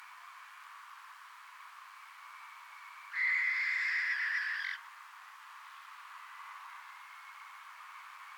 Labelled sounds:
Western Barn Owl (Tyto alba)
- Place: Maresme (near El Masnou), Barcelona, Catalunya, Spain
- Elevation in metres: 40
- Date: 2021-10-16 00:17